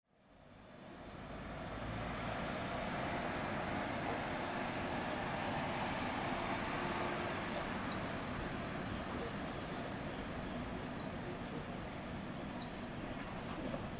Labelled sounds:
Swinhoe's White-eye (Zosterops simplex)
- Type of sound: call, flight call
- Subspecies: simplex
- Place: Tianlin Community, Shanghai, China
- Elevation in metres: 10
- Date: 2022-08-29 13:35